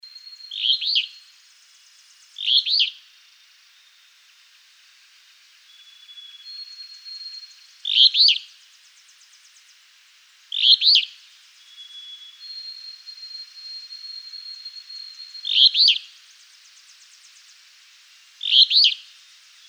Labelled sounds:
Alder Flycatcher (Empidonax alnorum)
- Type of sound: song
- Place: Beaver Lake Recreation Site, Liard Highway Km 10, British Columbia, Canada
- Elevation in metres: 550
- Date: 2014-06-15 03:16